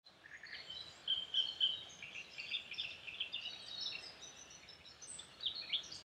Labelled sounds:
Great Reed Warbler (Acrocephalus arundinaceus)
- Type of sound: song
- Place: Ascona, Locarno, Ticino, Switzerland
- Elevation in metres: 190
- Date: 2017-05-31 10:30